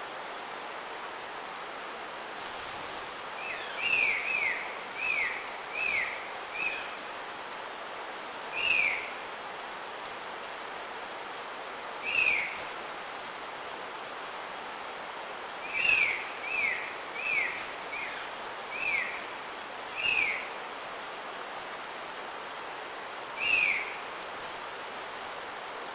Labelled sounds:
Ocellated Tapaculo (Acropternis orthonyx)
- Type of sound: song